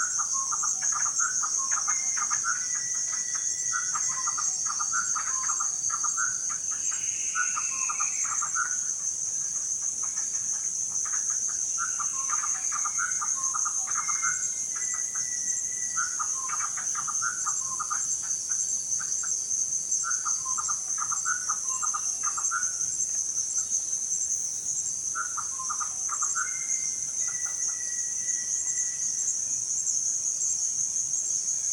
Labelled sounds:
Song Wren (Cyphorhinus phaeocephalus)